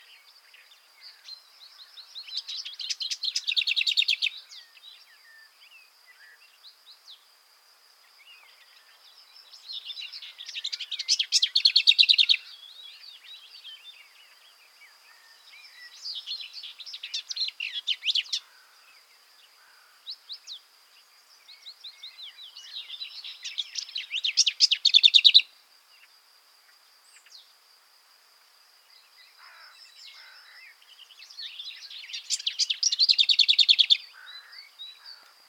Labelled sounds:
Lesser Whitethroat (Curruca curruca)
- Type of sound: song
- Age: adult
- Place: Bargen, Schaffhausen, Schaffhausen, Switzerland
- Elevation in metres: 700
- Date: 2020-04-24 09:00
- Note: High-pass filter 1500Hz/12db